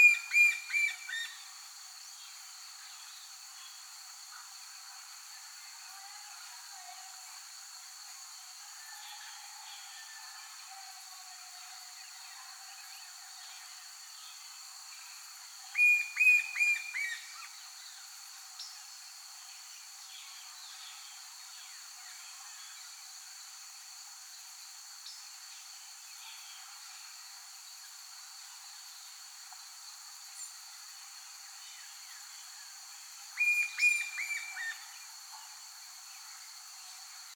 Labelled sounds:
Cream-colored Woodpecker (Celeus flavus)
- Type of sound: call